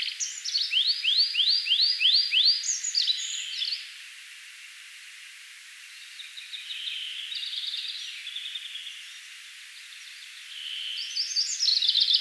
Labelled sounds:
Olive-backed Pipit (Anthus hodgsoni)
- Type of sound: song